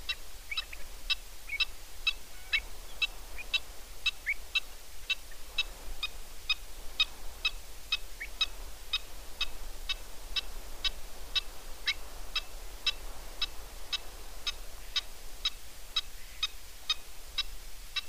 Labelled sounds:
Black-winged Stilt (Himantopus himantopus)
- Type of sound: call